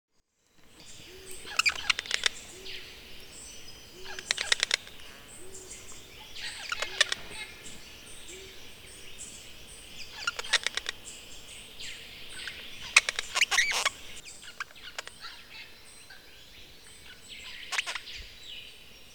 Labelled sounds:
Crimson Rosella (Platycercus elegans)
- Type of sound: call
- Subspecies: elegans
- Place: Burralow Creek Campground, Blue Mountains, Australia
- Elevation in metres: 320
- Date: 2017-10-16 07:30
- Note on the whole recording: Soft chatter